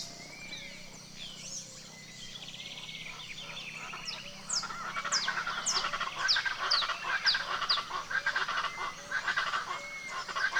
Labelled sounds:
Speckled Chachalaca (Ortalis guttata)
- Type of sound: song